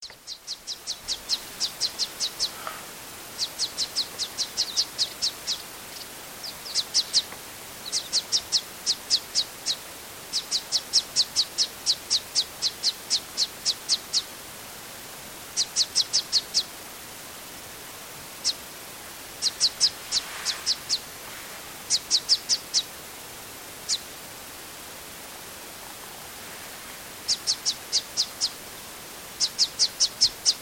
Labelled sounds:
Southern Double-collared Sunbird (Cinnyris chalybeus)
- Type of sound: alarm call
- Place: Graaff-Reinet, Western District, Eastern Cape, South Africa
- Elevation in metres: 1200
- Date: 2018-08-20 11:30